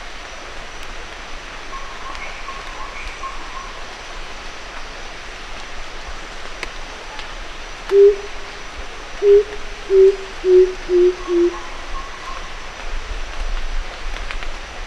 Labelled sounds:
Short-toed Coucal (Centropus rectunguis)
- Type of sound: song